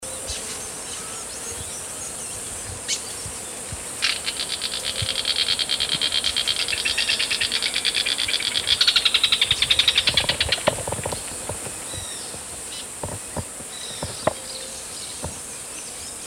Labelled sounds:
White-bellied Spinetail (Mazaria propinqua)
- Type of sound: alarm
- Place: Pastaza: Isla Sharamentsa, Río Pastaza, Ecuador
- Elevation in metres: 260
- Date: 1996-10-23 08:45